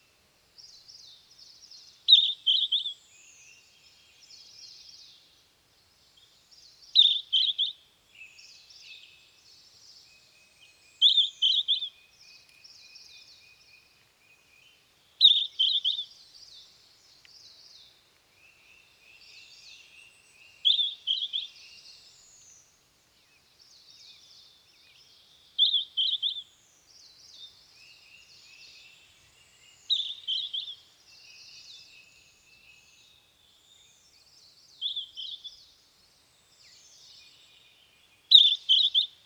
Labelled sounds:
Himalayan Bluetail (Tarsiger rufilatus)